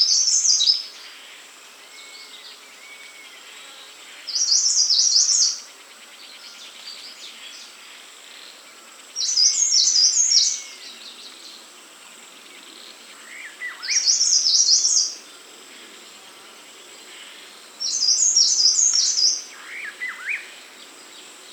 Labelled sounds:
Davison's Leaf Warbler (Phylloscopus intensior)
- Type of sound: song